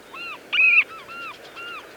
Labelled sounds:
Common Ringed Plover (Charadrius hiaticula)
- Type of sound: call
- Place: Nordfriesland (near Sankt Peter-Ording), Schleswig-Holstein, Germany
- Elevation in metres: 0
- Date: 2023-08-23 20:00